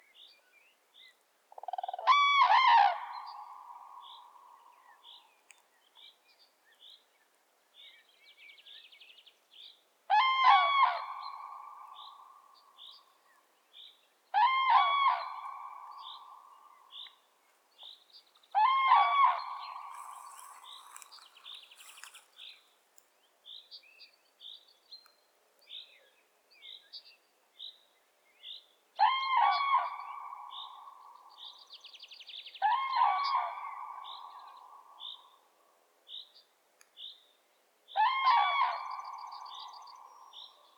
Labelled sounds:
Common Crane (Grus grus)
- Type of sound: alarm call, call
- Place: Kampinoski NP, Powiat warszawski zachodni, mazowieckie, Poland
- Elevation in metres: 100
- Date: 2020-05-07 20:30